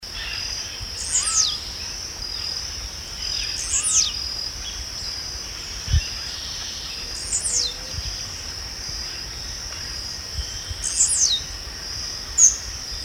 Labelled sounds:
Blue-black Grassquit (Volatinia jacarina)
- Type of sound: song
- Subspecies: splendens
- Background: House Wren (Troglodytes aedon), Psittacara wagleri (call), Saltator maximus (call and song), Leptotila verreauxi (song), Clibanornis rufipectus (song)
- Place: Magdalena: San Lorenzo ridge, Sierra Nevada de Santa Marta, Colombia
- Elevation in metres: 1200
- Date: 2007-02-25 06:55
- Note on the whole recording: Edge of semi-humid forest. Krabbe (2008) cut 1. Tape reference: A 62-68